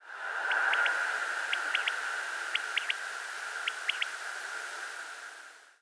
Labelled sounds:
Common Quail (Coturnix coturnix)
- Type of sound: flight call
- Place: Tychy Hetmańska (near Tychy), Tychy, śląskie, Poland
- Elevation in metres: 260
- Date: 2019-06-30 01:27
- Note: Nocturnal recording in the city, high pass filter 1600 Hz 12 dB, ZOOM H1